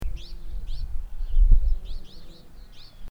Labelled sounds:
Twite (Linaria flavirostris)
- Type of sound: flight call
- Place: Shop (near Virkie), Shetland Islands, Scotland, United Kingdom
- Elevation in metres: 20
- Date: 2020-04-09 07:30
- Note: Flight calls from two birds